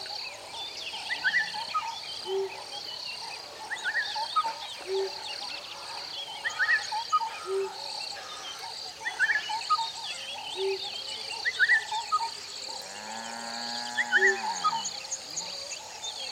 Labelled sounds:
Southern Boubou (Laniarius ferrugineus)
- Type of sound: duet